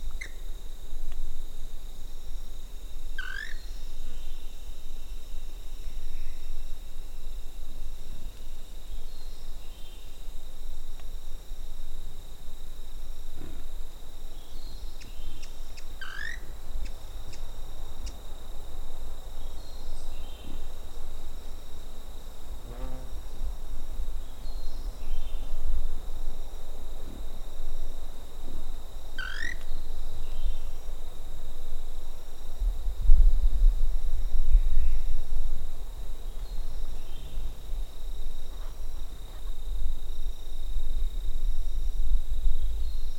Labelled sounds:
Northern Bentbill (Oncostoma cinereigulare)
- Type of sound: song
- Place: Lagos de Montebello, Chiapas, Mexico
- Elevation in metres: 1600
- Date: 2007-06-16 10:00